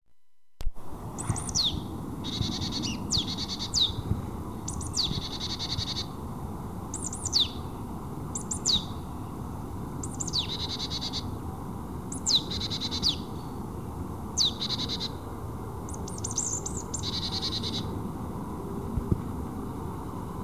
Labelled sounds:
Marsh Tit (Poecile palustris)
- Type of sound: call
- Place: Fanel BE, Switzerland
- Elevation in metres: 420
- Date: 2014-01-07 13:00